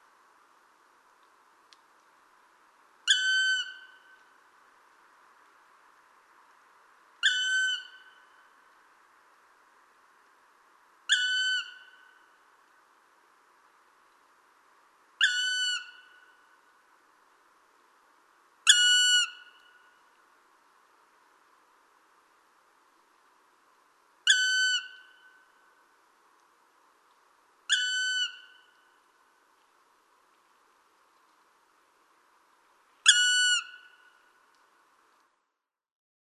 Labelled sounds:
Black Woodpecker (Dryocopus martius)
- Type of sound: song